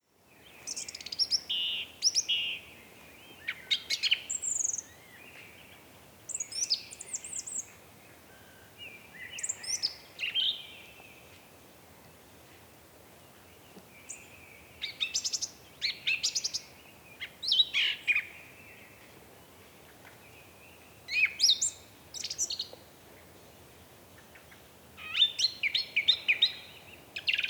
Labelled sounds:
Song Thrush (Turdus philomelos)
- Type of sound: song
- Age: adult
- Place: Naturpark Stromberg-Heuchelberg, Baden-Württemberg, Germany
- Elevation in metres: 300
- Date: 2020-02-28 18:16
- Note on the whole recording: Perched on tall deciduous tree in mixed forest close to a patch of coniferous forest. High-pass filter 75 Hz 48 dB, 400 Hz 6 dB